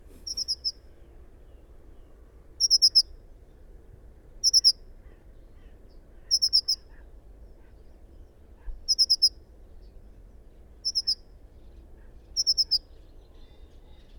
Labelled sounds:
Dunnock (Prunella modularis)
- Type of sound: call
- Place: Ryedale District (near Helperthorpe), North Yorkshire, England, United Kingdom
- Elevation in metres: 80
- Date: 2017-04-13 07:23